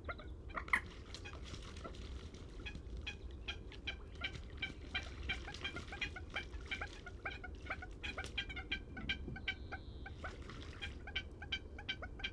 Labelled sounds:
Common Moorhen (Gallinula chloropus)
- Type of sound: call